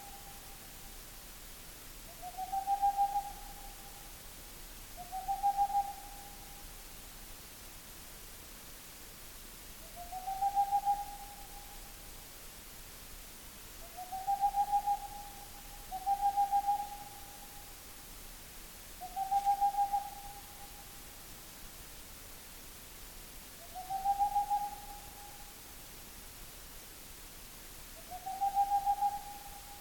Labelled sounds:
Boreal Owl (Aegolius funereus)
- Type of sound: song